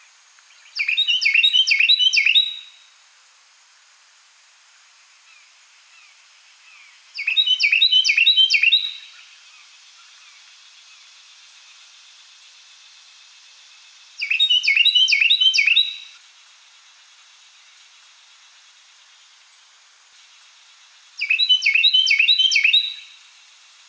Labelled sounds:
Carolina Wren (Thryothorus ludovicianus)
- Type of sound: song
- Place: United States Palmetto State Park, Gonzales, Texas, United States
- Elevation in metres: 100
- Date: 2012-08-05 19:05